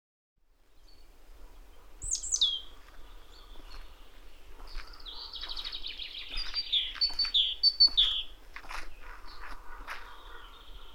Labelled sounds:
Great Tit (Parus major)
- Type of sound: call, song
- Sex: male
- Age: adult
- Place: Działdowo (near Księży Dwór), działdowski, warmińsko-mazurskie, Poland
- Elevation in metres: 150
- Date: 2020-04-05 12:30